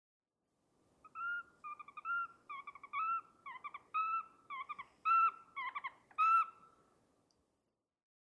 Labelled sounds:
Eurasian Pygmy Owl (Glaucidium passerinum)
- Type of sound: song
- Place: Brumunddal, Langodden, Furnesfjorden, Norway
- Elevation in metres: 120
- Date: 2018-10-20 13:46